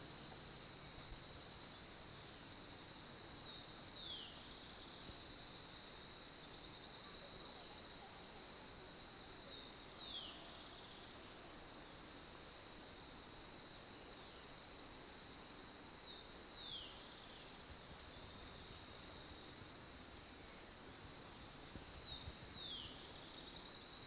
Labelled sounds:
Buff-tailed Coronet (Boissonneaua flavescens)
- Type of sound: call